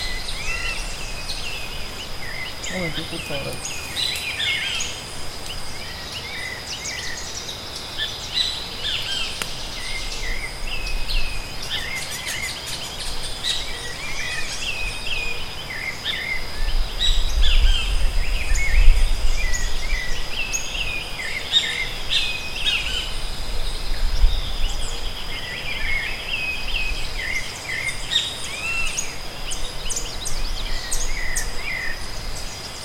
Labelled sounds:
Pale-breasted Thrush (Turdus leucomelas)
- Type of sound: song
- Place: Guaduas, Cundinamarca, Colombia
- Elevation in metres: 1400
- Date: 2017-02-12 07:00
- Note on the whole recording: One individual (very prob male) heard on forest edge of premontane forest at understory. Recording distance was 15 meters